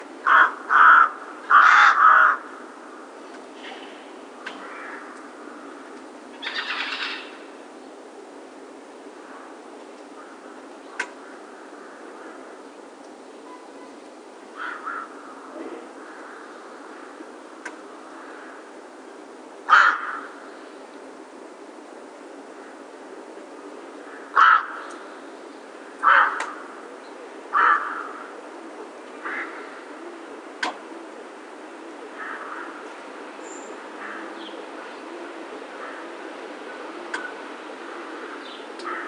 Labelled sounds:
Rook (Corvus frugilegus)
- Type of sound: call
- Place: Augsburg, Vogelmauer 13, Germany
- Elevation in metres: 480
- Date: 2016-01-16 08:00
- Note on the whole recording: "call in flight"-- in city-habitat; on my balcony...to neighbors-gardens -- sound was trapped